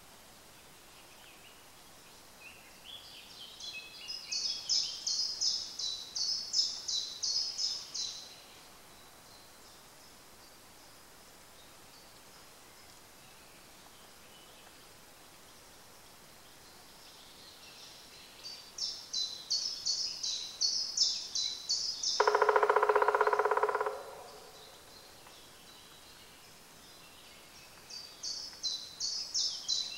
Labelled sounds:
Black Woodpecker (Dryocopus martius)